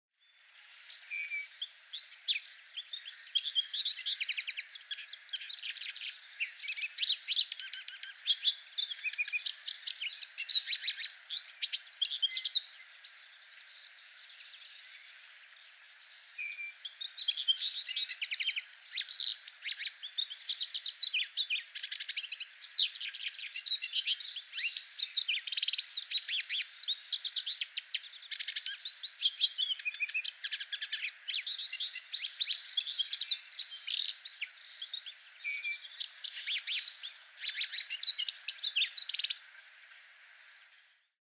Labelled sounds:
Lawrence's Goldfinch (Spinus lawrencei)
- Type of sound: song
- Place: Bird and Butterfly Garden, Tijuana River Valley Regional Park, San Diego Co, California, United States
- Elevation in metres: 10
- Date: 2012-03-10 10:58